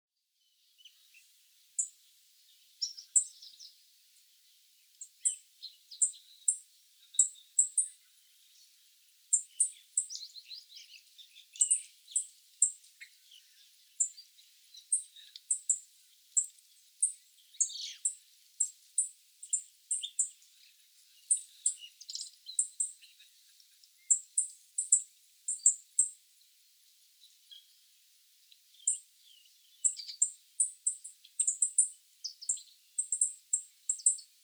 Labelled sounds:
Black-faced Bunting (Emberiza spodocephala)
- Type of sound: call
- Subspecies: spodocephala
- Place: Xingyuan Lake Park, Shanghai, China
- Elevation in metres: 0
- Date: 2022-01-03 13:00